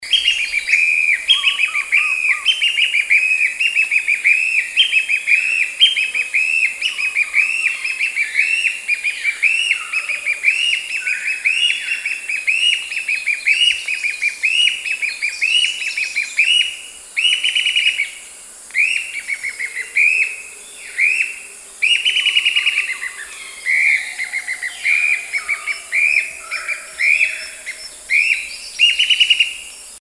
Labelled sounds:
White-breasted Mesite (Mesitornis variegatus)
- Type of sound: song
- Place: Ankarafantsika National Park, Mahajanga Province, Madagascar
- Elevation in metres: 110
- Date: 2013-12-03 09:30